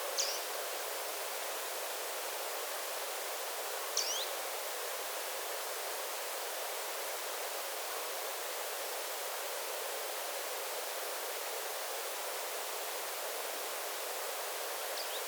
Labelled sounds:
Pallas's Leaf Warbler (Phylloscopus proregulus)
- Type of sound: call
- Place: Baikal Ringing Station, Tankhoy, Irkutsk, Russian Federation
- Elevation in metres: 440
- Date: 2018-05-15 10:07